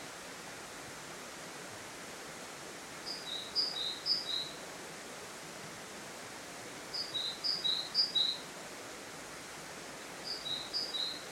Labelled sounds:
Great Tit (Parus major)
- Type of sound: song